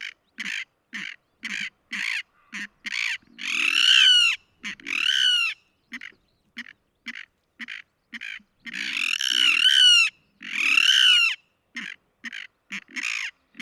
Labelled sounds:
Rouget's Rail (Rougetius rougetii)
- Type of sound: song